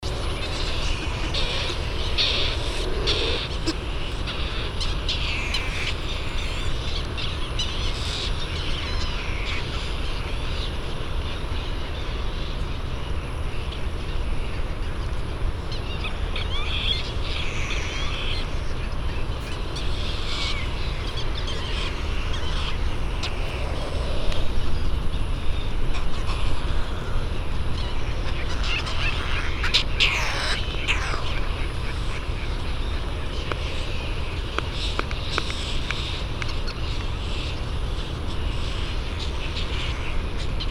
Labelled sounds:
Bonin Petrel (Pterodroma hypoleuca)
- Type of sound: call, flight call, song
- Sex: female, male
- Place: Sand Island Midway Atoll, United States
- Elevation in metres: 10
- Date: 2012-03-12 21:15
- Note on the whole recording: Bonin petrel soundscape ... many flight calls ... parabolic reflector